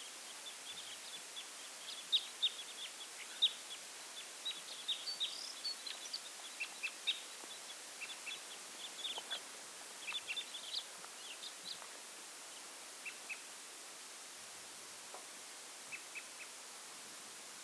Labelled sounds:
Red Crossbill (Loxia curvirostra)
- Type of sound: call